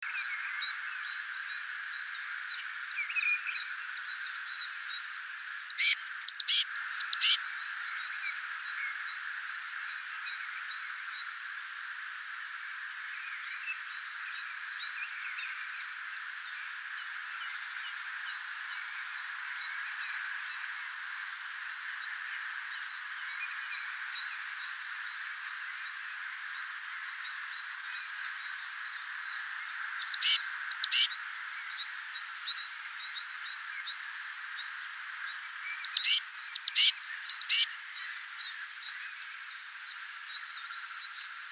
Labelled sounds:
Great Tit (Parus major)
- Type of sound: call
- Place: Augsburg, Siebentischwald, near Preßmarsches Gut, Germany
- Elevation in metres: 500
- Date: 2016-04-21 14:00
- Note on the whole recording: in mixed forest - at a treelined lane by a large open area -sound was trapped - recorder was fastened there in a apple tree